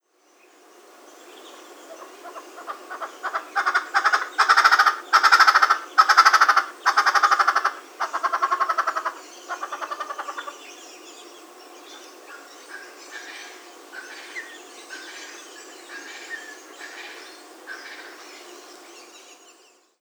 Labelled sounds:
Red-billed Spurfowl (Pternistis adspersus)
- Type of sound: call
- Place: Eros Airport (near Windhoek), Khomas Region, Namibia
- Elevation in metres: 1700
- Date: 2023-08-25 18:36